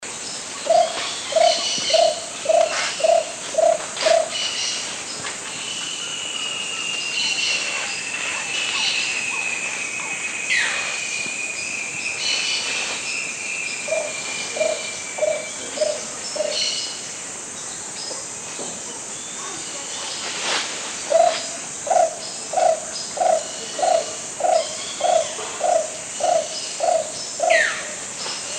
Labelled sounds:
Scarlet-crowned Barbet (Capito aurovirens)
- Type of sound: song
- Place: Explorama Lodge, Loreto, Peru
- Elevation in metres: 100
- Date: 2004-08-07